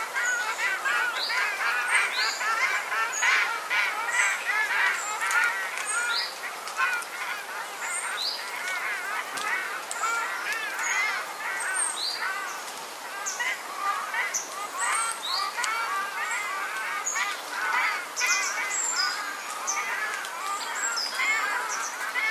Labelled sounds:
Ruddy Shelduck (Tadorna ferruginea)
- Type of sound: call